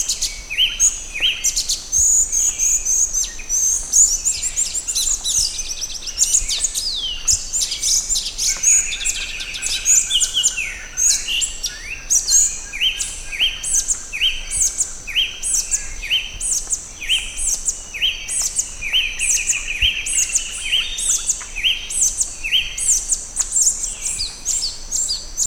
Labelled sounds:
Ochre-breasted Tanager (Chlorothraupis stolzmanni)
- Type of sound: dawnsong